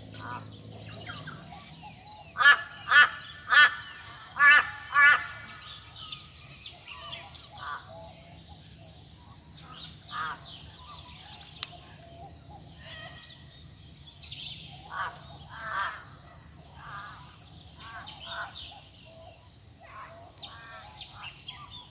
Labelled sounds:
Torresian Crow (Corvus orru)